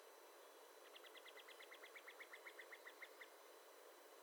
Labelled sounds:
Common Cuckoo (Cuculus canorus)
- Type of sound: nocturnal flight call, song
- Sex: female
- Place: Gap, Hautes-Alpes, Provence-Alpes-Côte d'Azur, France
- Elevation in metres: 750
- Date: 2020-04-19 04:00
- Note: Enregistrement nocturne en centre ville de Gap (05000 Hautes-Alpes France 40000 habitants)